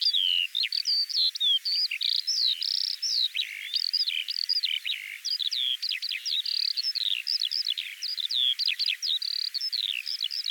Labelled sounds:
Eurasian Skylark (Alauda arvensis)
- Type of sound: song